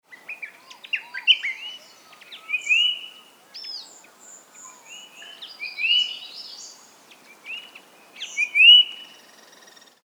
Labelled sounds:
Red-tailed Vanga (Calicalicus madagascariensis)
- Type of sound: call
- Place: Ifaty, Moosa park, Madagascar
- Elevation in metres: 10
- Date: 2019-08-05